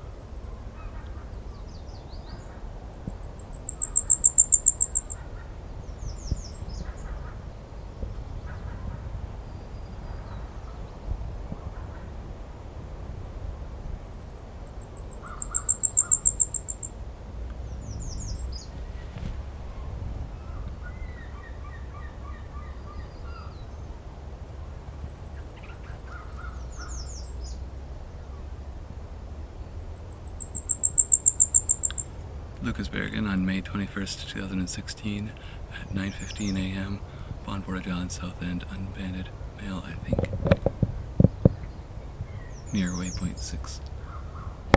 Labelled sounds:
Blackpoll Warbler (Setophaga striata)
- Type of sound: song